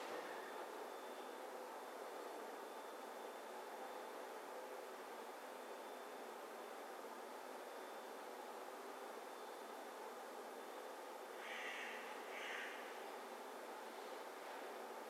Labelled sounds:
Hooded Crow (Corvus cornix)